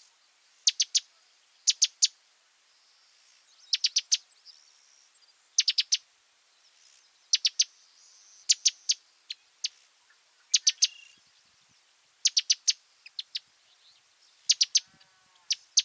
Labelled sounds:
Sedge Wren (Cistothorus stellaris)
- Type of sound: call